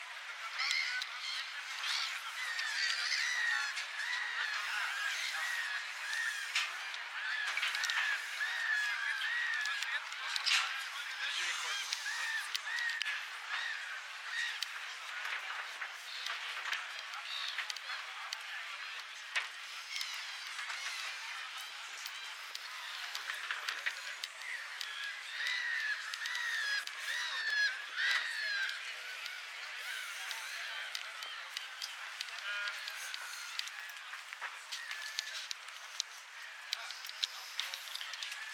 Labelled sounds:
Black-headed Gull (Chroicocephalus ridibundus)
- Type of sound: call
- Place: Hamburg, Hamburg, Germany
- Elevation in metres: 0
- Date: 2016-09-15 17:30
- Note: Calls from adults in non-breeding plumage at a feeding frenzy at the Harbor wharf area. Recording amplified, filtered, and some interfering noises spliced out